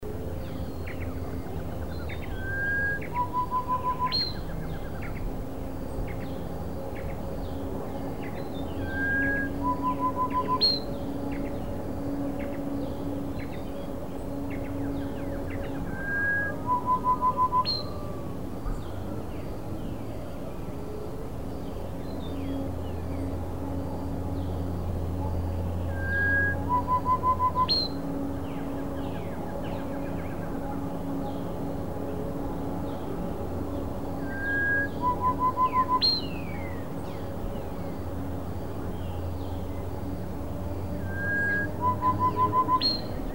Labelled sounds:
Niceforo's Wren (Thryophilus nicefori)
- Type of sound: song
- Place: Barrio El Poblado (alrededores de San Gil), Vereda Buenos Aires, municipio San Gil, Santander, Colombia
- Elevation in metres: 1100
- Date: 2000-07-03 06:30